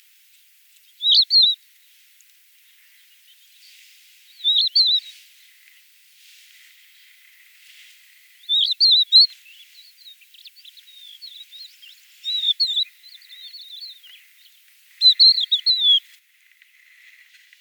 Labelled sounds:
Crested Lark (Galerida cristata)
- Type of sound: flight call
- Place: Trappola near Principina a Mare, Grosseto, Tuscany, Italy
- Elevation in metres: 0
- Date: 2015-03-14 16:00